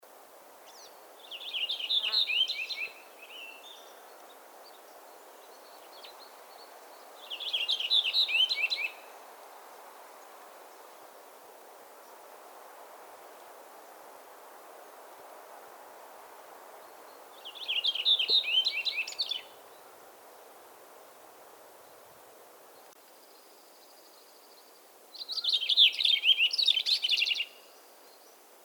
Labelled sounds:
Cassin's Finch (Haemorhous cassinii)
- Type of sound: song
- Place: La Corona Arriba, Sierra San Pedro Martir, Baja California, Mexico
- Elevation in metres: 2400
- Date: 2006-05-09 10:45